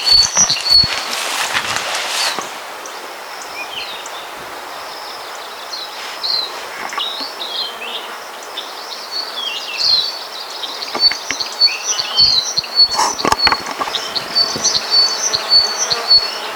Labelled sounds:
Forest Wagtail (Dendronanthus indicus)